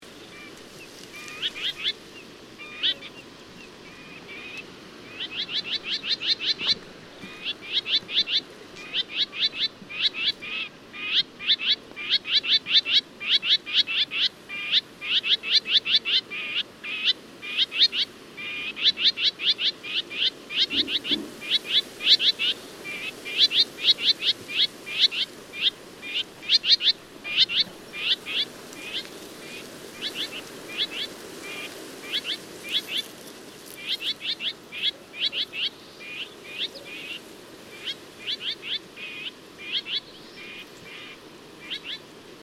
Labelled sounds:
Common Whitethroat (Curruca communis)
- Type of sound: call
- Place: Bialowieza, Poland
- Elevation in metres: 170
- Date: 2012-05-21 00:00